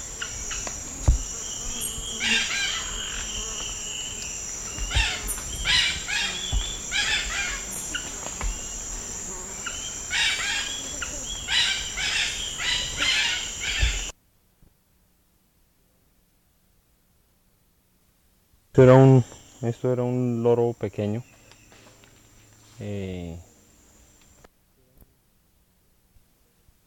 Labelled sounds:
Sapphire-rumped Parrotlet (Touit purpuratus)